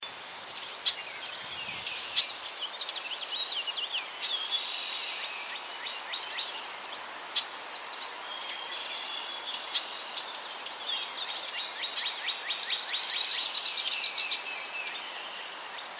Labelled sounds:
Red-winged Blackbird (Agelaius phoeniceus)
- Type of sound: call, female song
- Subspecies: phoeniceus
- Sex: female, male
- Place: Road near Croton Point Park, Croton, New York, United States
- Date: 2013-05-04 09:30
- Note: Two birds: a male is calling, and a female gives her chatter song toward the end